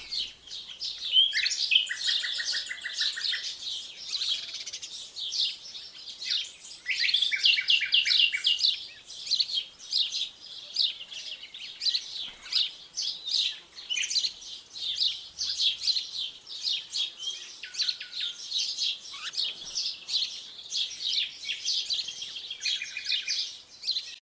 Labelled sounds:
House Sparrow (Passer domesticus)